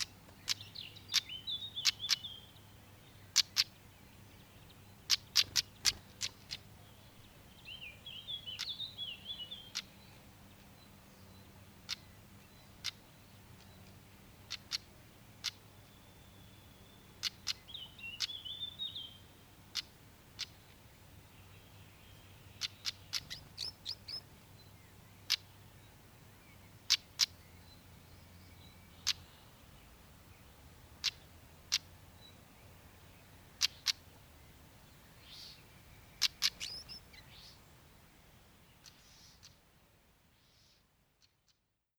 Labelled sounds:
European Stonechat (Saxicola rubicola)